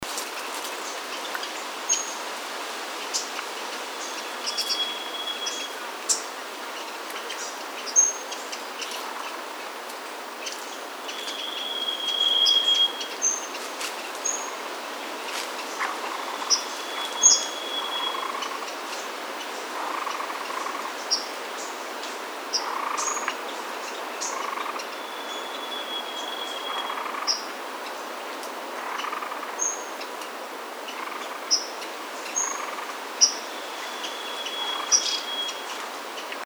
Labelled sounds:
Black-crowned Fulvetta (Schoeniparus klossi)
- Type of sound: call
- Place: Trail to Mt Bidoup peak, Dalat, Vietnam
- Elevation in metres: 2100
- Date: 2014-03-05 13:16
- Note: A small group feeding low in quite dense montane forest. Same birds as on XC175799